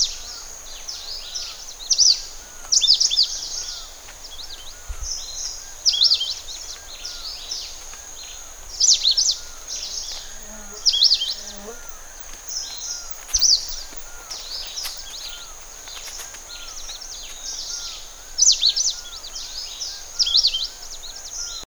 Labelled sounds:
Coal-crested Finch (Charitospiza eucosma)
- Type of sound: canto